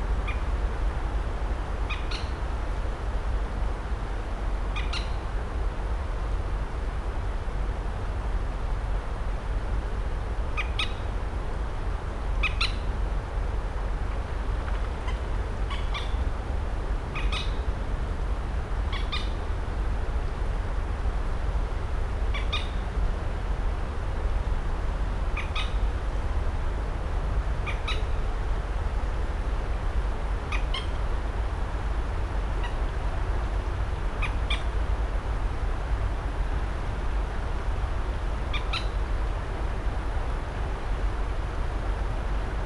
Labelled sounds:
Common Moorhen (Gallinula chloropus)
- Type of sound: call